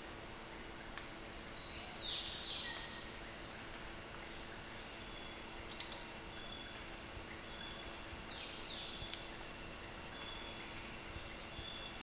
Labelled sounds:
Little Slaty Flycatcher (Ficedula basilanica)
- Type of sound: song